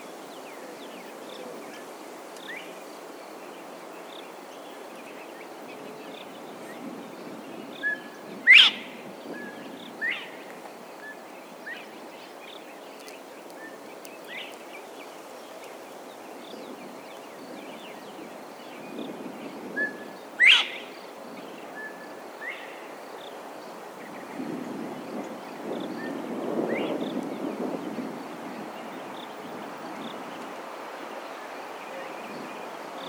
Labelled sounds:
Northern Bobwhite (Colinus virginianus)
- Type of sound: song